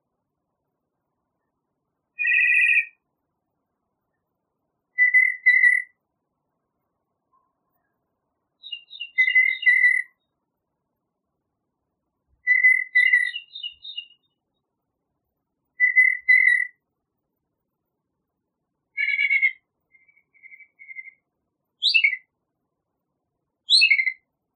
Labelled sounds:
Northern Mockingbird (Mimus polyglottos)
- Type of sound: call